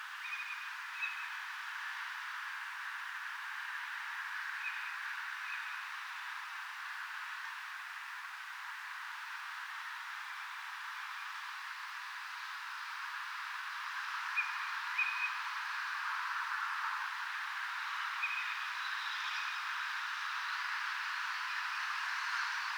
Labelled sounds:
Bar-tailed Godwit (Limosa lapponica)